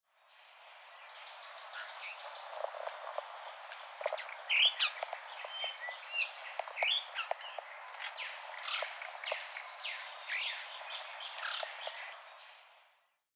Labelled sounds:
Brown-chested Alethe (Chamaetylas poliocephala)
- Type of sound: call
- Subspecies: akeleyae
- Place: Gatwamba Forest, Kenya
- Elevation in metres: 2300
- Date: 2015-11-02 10:10
- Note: Various short whistles and churrs by one of two birds very active chasing each other around in the understory. Bird also performed rapid ring-raising display